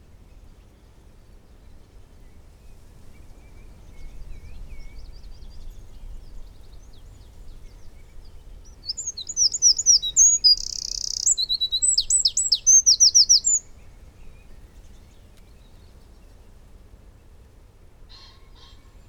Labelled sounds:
Eurasian Wren (Troglodytes troglodytes)